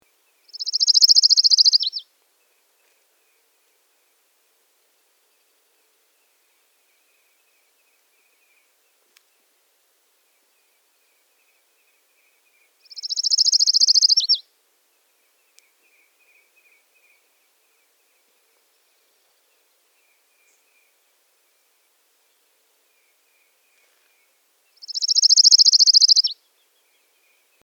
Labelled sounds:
Colima Warbler (Leiothlypis crissalis)
- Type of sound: song
- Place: Laguna Meadows Trail, Big Bend National Park, Brewster Co., Texas, United States
- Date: 2009-05-18 07:50